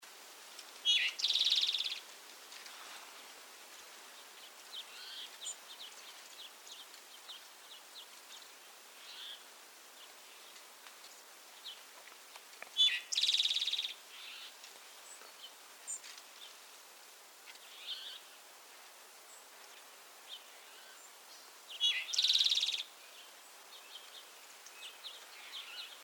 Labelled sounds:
Spotted Towhee (Pipilo maculatus)
- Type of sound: song
- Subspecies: montanus
- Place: Hunter Mountain, Death Valley National Park, Inyo County, United States
- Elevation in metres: 2000
- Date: 2000-07-08 07:20